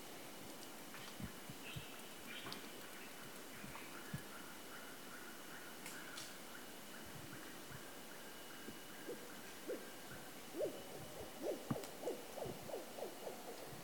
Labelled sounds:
Mottled Owl (Strix virgata)
- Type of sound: song